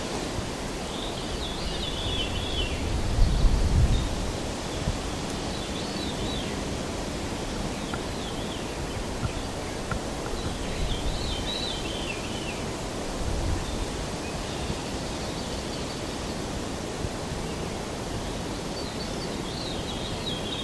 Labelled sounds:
Veery (Catharus fuscescens)
- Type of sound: song